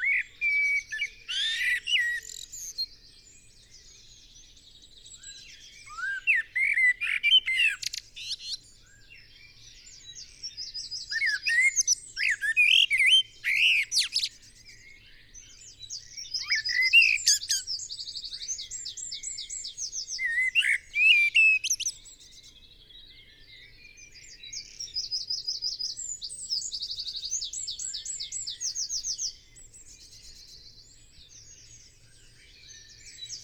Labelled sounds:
Common Blackbird (Turdus merula)
- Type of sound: song